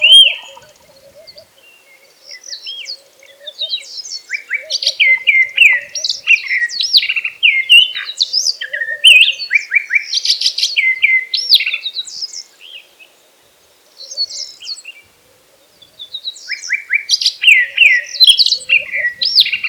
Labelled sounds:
White-throated Robin-Chat (Cossypha humeralis)
- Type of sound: song
- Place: Klerksdorp, Southern DC, North West, South Africa
- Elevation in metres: 1500
- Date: 2019-04-14 07:00
- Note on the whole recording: Bird calling between leaves of bush